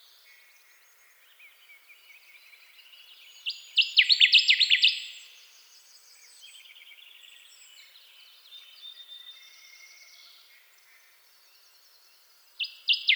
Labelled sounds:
Connecticut Warbler (Oporornis agilis)
- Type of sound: song